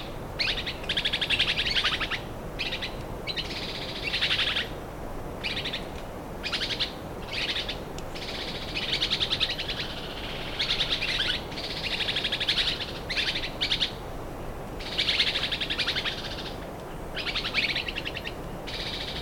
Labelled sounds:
Western Fire-eye (Pyriglena maura)